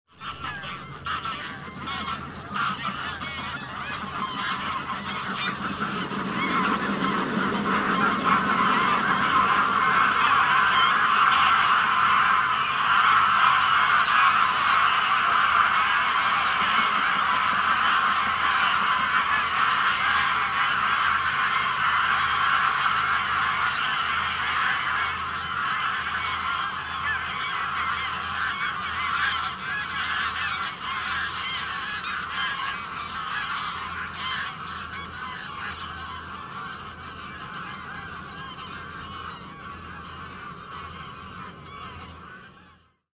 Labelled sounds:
Greylag Goose (Anser anser)
- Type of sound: call, flight call
- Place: Walsoorden, Hulst, Zeeland, Netherlands
- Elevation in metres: 0
- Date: 2020-10-09 09:30
- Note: Calls of a large group of several hundreds taking off